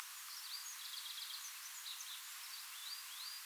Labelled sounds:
Olive-backed Pipit (Anthus hodgsoni)
- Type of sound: song
- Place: Rechka Mishiha village at Baikal Ringing Station, Tankhoy, Irkutsk, Russian Federation
- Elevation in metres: 461
- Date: 2018-05-26 06:22